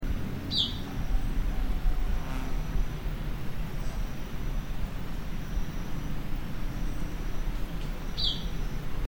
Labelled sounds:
Sulawesi Myzomela (Myzomela chloroptera)
- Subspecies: juga
- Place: Mount Lompobattang, Sulawesi, Indonesia
- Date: 2009-06-18